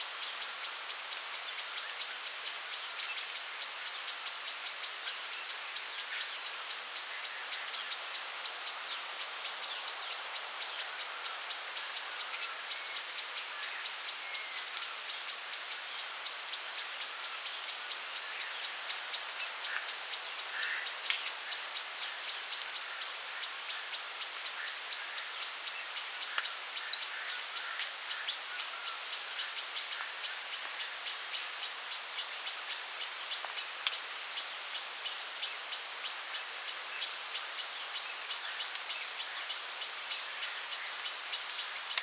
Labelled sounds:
Mrs. Gould's Sunbird (Aethopyga gouldiae)
- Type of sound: call